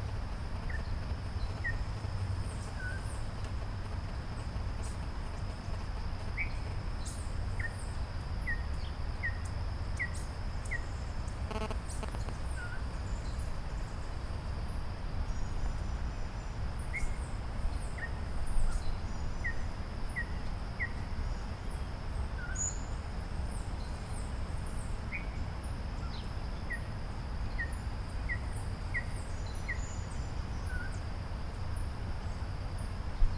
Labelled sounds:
Black-striped Sparrow (Arremonops conirostris)
- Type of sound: song